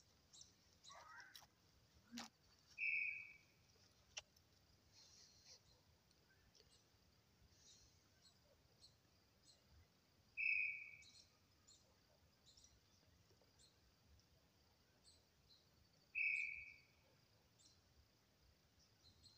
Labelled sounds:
Brown Tinamou (Crypturellus obsoletus)
- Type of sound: duet